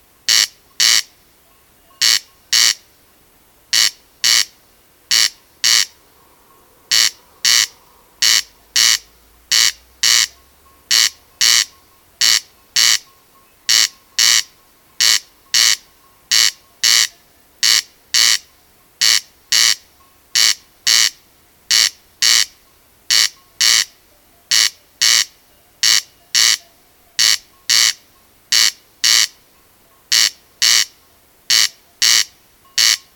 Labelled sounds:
Corn Crake (Crex crex)
- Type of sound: song